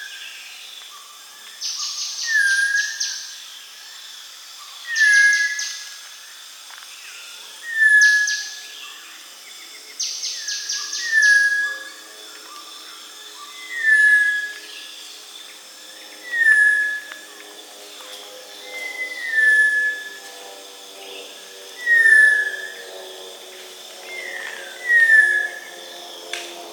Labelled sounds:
Rufous-tailed Shama (Copsychus pyrropygus)
- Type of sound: song